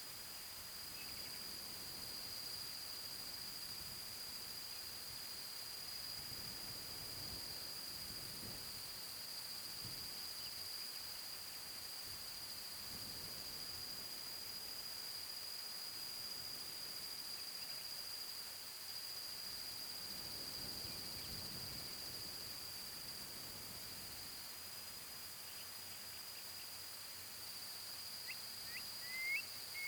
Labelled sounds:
Eurasian Stone-curlew (Burhinus oedicnemus)
- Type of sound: song